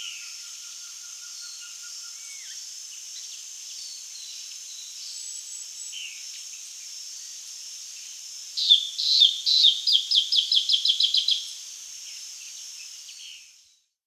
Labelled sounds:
Striated Antbird (Drymophila devillei)
- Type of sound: song